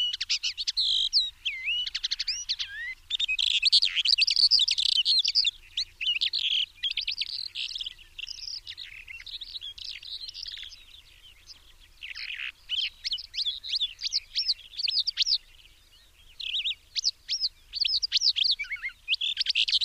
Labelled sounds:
Calandra Lark (Melanocorypha calandra)
- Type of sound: song